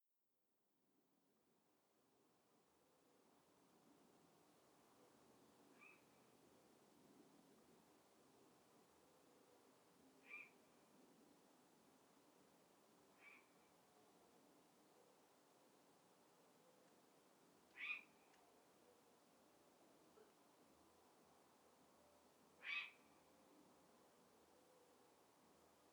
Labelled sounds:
Grey Heron (Ardea cinerea)
- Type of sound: flight call
- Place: Arnhem, Arnhem, Gelderland, Netherlands
- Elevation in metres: 10
- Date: 2017-09-24 23:57
- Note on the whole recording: Increasing flight call, loud and clear